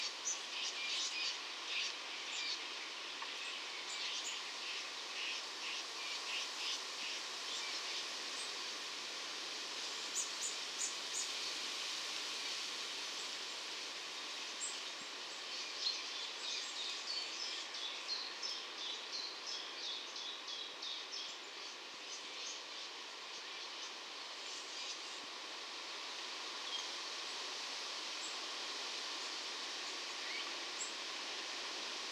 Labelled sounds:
Wood Warbler (Phylloscopus sibilatrix)
- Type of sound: begging call
- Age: juvenile
- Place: Tähtvere Parish, Tartu maakond, Estonia
- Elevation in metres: 30
- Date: 2020-07-04 21:00